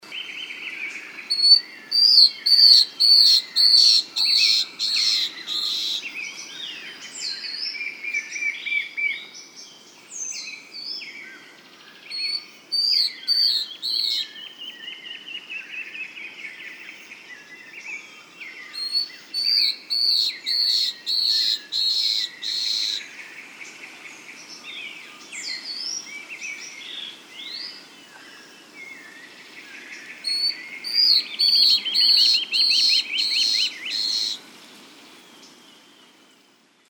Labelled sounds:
Scaled Antbird (Drymophila squamata)
- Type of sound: song
- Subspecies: squamata
- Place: Boa Nova, BA - wet forest, Brazil
- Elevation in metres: 825
- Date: 2001-11-07 05:00